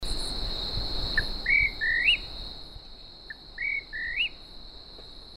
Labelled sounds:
Dusky Nightjar (Antrostomus saturatus)
- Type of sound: song
- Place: Cerro Colorado, Comarca Ngobe-Bugle (formerly Chiriqui province), Panama
- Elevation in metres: 1550
- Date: 2014-08-22 19:30
- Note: Introductory cluck note audible